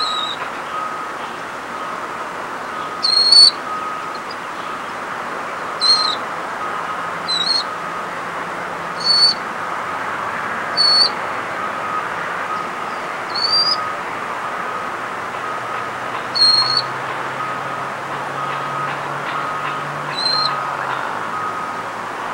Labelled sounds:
Ecuadorian Rail (Rallus aequatorialis)
- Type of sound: call